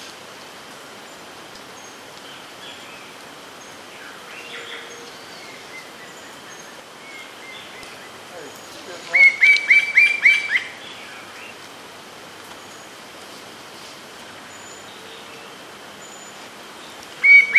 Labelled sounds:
Cream-colored Woodpecker (Celeus flavus)
- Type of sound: song